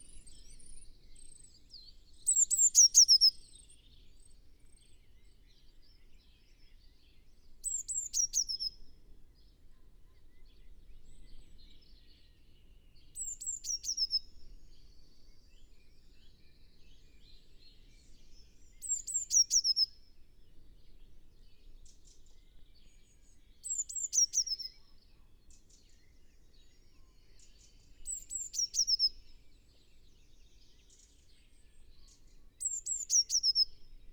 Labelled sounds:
Coal Tit (Periparus ater)
- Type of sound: song